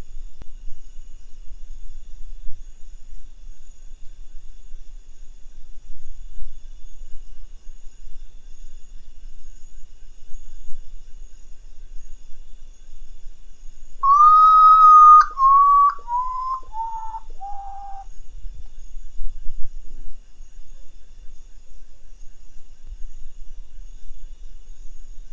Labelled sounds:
Common Potoo (Nyctibius griseus)
- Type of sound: song